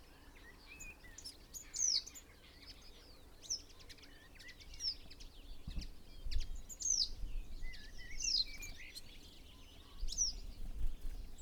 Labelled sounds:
Western Yellow Wagtail (Motacilla flava)